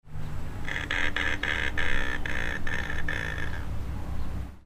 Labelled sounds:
Anhinga (Anhinga anhinga)
- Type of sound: call
- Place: Naples, Collier County, Florida, United States
- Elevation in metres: 0
- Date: 2022-02-27 13:42